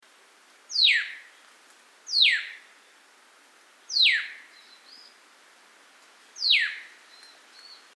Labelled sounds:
Van Dam's Vanga (Xenopirostris damii)
- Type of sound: call
- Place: Ankarafantsika National Park, Mahajanga Province, Madagascar
- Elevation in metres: 180
- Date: 2019-08-17